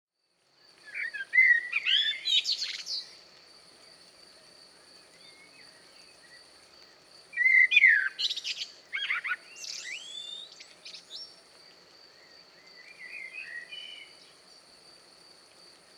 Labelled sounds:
Common Blackbird (Turdus merula)
- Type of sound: song
- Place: Saint-Ilpize, Haute-Loire, Auvergne-Rhône-Alpes, France
- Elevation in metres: 500
- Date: 2023-06-20 21:40
- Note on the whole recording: High-pass filtered. ls12 + esm aom5024